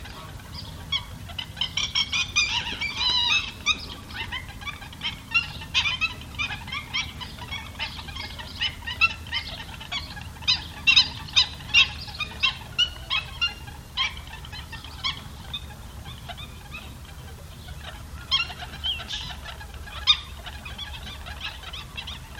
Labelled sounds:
Black-winged Stilt (Himantopus himantopus)
- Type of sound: call
- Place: Lagunas de Villafáfila (near Otero de Sariegos), Zamora, Castile and León, Spain
- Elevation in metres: 700
- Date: 2017-04-09 11:00